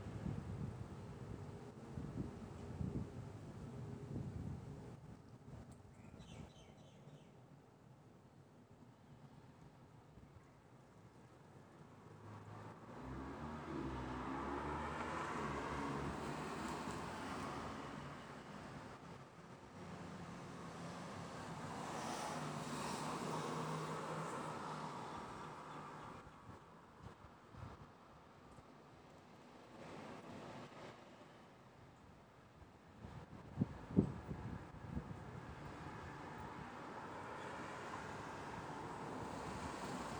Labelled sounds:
Common Myna (Acridotheres tristis)
- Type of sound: song